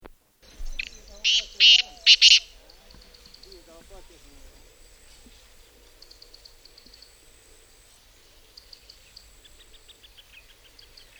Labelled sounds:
Black Francolin (Francolinus francolinus)
- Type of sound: call
- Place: Corbett NP, Uttaranchal, India
- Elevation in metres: 600
- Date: 1974-03-21